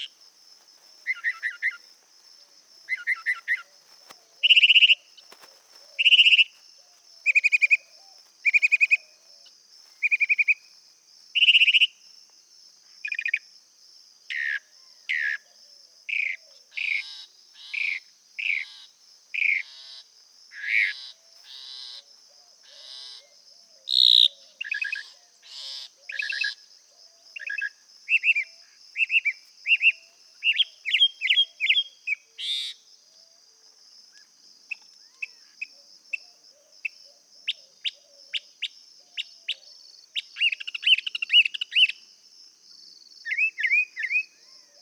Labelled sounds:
Northern Mockingbird (Mimus polyglottos)